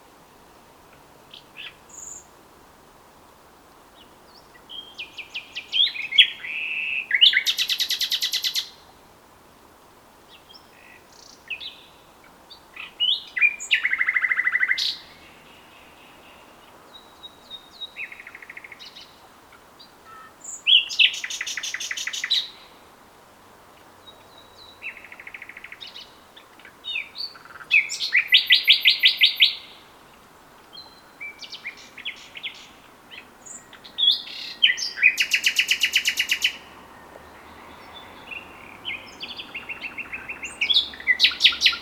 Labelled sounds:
Common Nightingale (Luscinia megarhynchos)
- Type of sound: song